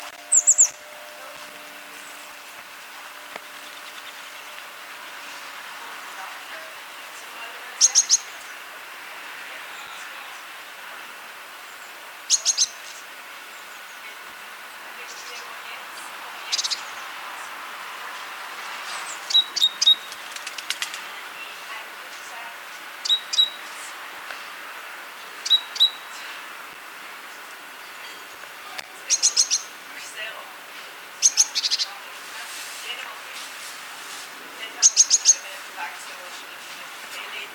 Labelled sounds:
Great Tit (Parus major)
- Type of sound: call
- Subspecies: corsus
- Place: Algajola, Haute-Corse, Corse, France
- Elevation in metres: 20
- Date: 2018-10-03 09:30